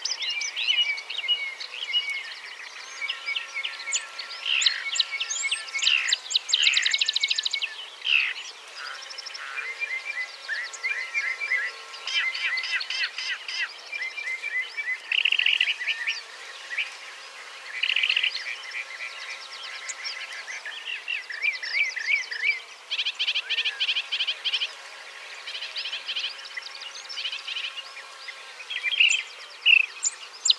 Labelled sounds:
Northern Mockingbird (Mimus polyglottos)